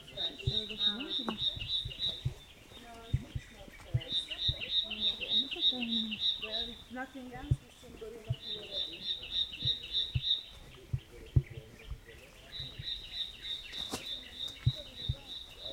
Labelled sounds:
Rwenzori Apalis (Oreolais ruwenzorii)
- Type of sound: song
- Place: Bwindi Impenetrable National Park, Kabale, Western Region, Uganda
- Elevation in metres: 2300
- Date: 2020-03-03 10:00